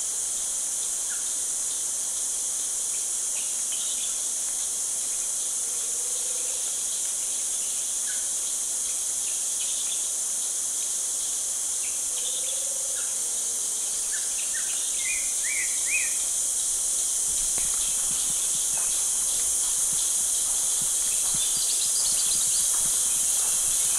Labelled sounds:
Long-billed Bernieria (Bernieria madagascariensis)
- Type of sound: song